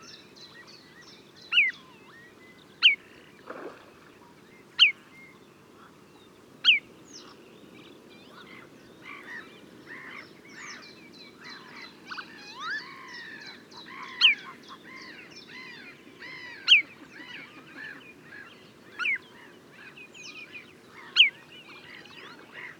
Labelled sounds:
Marsh Sandpiper (Tringa stagnatilis)
- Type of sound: call
- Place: Zvejsola, Nagļu pagasts, Latvia
- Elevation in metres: 90
- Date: 2008-04-28 15:14
- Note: Single bird on the ground